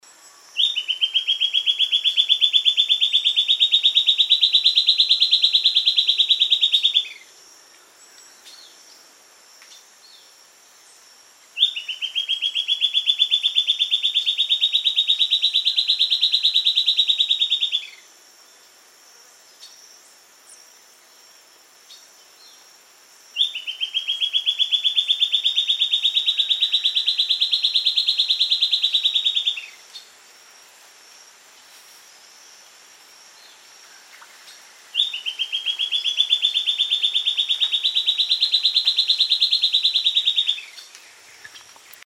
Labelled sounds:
Silvered Antbird (Sclateria naevia)
- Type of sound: song
- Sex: male
- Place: Meerzorg, Meerzorg, Commewijne, Suriname
- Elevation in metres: 10
- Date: 2017-11-20 07:29